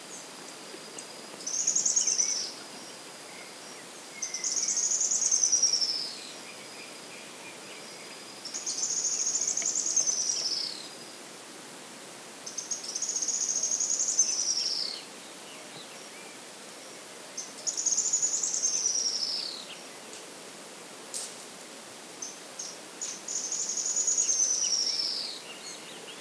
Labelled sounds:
Araucaria Tit-Spinetail (Leptasthenura setaria)
- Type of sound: song
- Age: adult
- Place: Parque Estadual Lago Azul, Campo Mourão, Paraná, Brazil
- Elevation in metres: 650
- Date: 2020-07-05 16:00